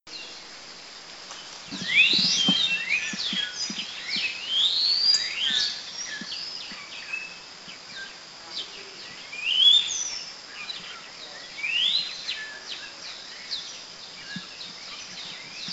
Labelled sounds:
Apo Myna (Goodfellowia miranda)
- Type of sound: call, song
- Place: Mount Kitanglad, Mindanao, Philippines
- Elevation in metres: 1700
- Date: 2010-02-15 09:00